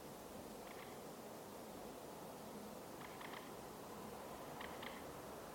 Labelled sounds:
Common Moorhen (Gallinula chloropus)
- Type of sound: flight call, nocturnal flight call
- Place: Bidasoaldea (near Hondarribia), Gipuzkoa, Euskadi, Spain
- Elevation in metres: 10
- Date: 2021-04-15 23:30